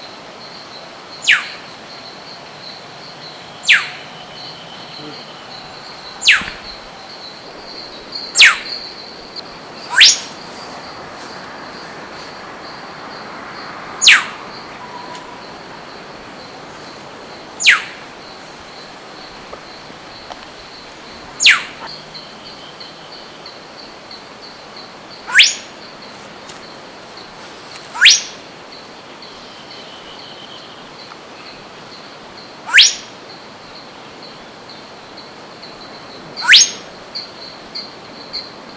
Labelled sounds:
Pollen's Vanga (Xenopirostris polleni)